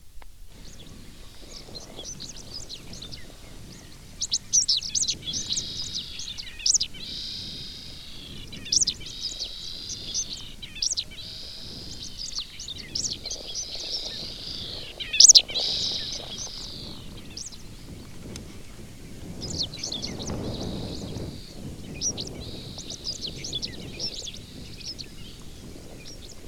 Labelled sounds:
Correndera Pipit (Anthus correndera)
- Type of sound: song
- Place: Mostardas area, Rio Grande do Sul, Brazil
- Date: 2005-08-03 07:00
- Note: ID certainty 100%. (Archiv. tape 379 side B track 13 seq. A)